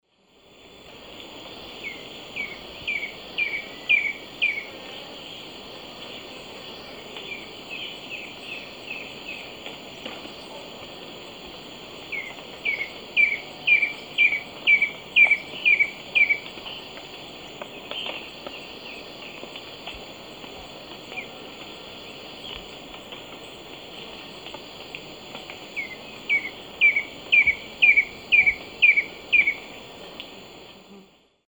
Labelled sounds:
Stripe-chested Antwren (Myrmotherula longicauda)
- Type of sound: song
- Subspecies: soderstromi
- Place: Napo: Tena, Ecuador
- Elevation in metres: 500